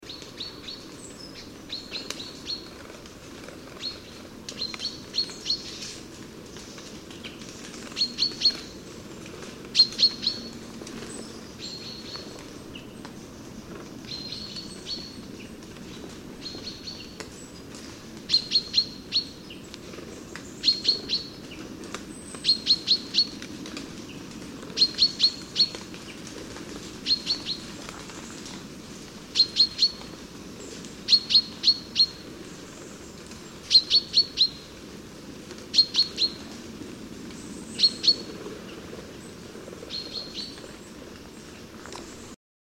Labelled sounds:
Common Chaffinch (Fringilla coelebs)
- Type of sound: call
- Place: Saint-Pierre-la-Palud, Rhône, Auvergne-Rhône-Alpes, France
- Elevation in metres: 750
- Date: 2018-10-26 09:30